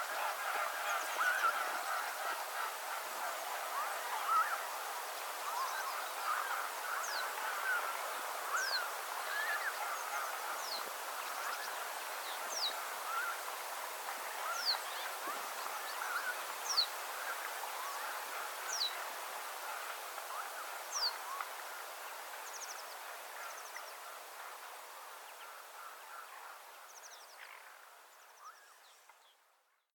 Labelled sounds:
Mute Swan (Cygnus olor)